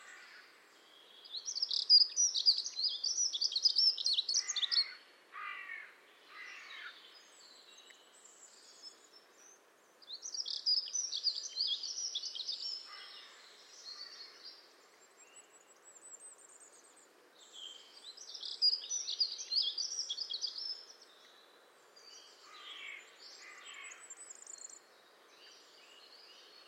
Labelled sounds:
Dunnock (Prunella modularis)
- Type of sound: song
- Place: Arrondissement de Tournai-Mouscron (near Brunehaut), Hainaut, Région Wallonne, Belgium
- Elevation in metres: 40
- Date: 2022-02-23 15:19